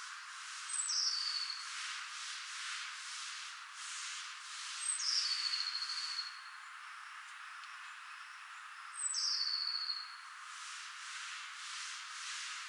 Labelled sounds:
Eurasian Blue Tit (Cyanistes caeruleus)
- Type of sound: song